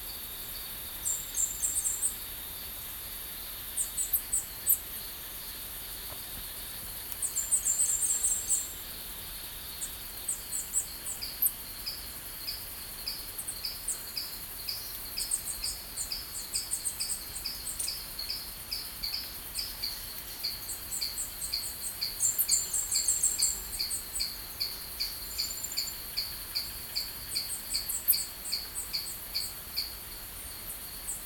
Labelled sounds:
Madagascar Yellowbrow (Crossleyia xanthophrys)